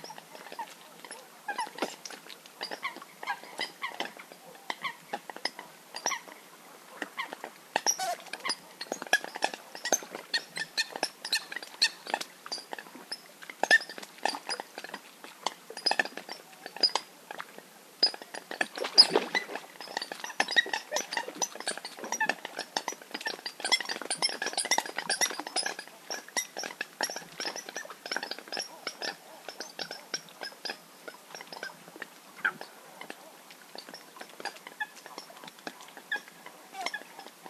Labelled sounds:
Eurasian Coot (Fulica atra)
- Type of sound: call